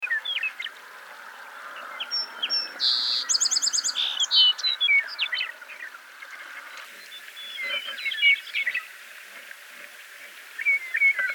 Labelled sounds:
Song Sparrow (Melospiza melodia)
- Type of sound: song
- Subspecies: montana
- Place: Waunita Lek, Gunnison County, Colorado, United States
- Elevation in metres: 2500
- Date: 2015-04-20 07:05